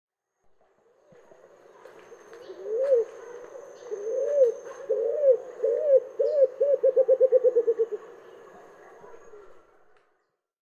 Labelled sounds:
Many-colored Fruit Dove (Ptilinopus perousii)
- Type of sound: song
- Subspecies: mariae
- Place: Bobby's Farm, Nabogiono, Waiyevo, Taveuni, Fiji
- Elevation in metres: 10
- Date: 2012-06-19 16:36
- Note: Bird singing from exposed perch above canopy. Recording equipment: Telinga Pro 7 stereo dat mic, sound devices 702